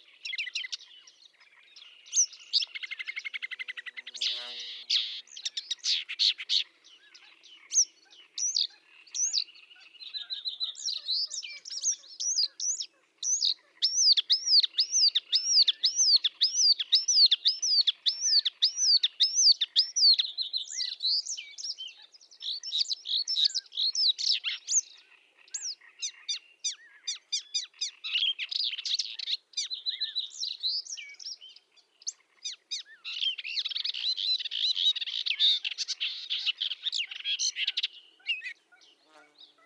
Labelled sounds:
Paddyfield Warbler (Acrocephalus agricola)
- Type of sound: song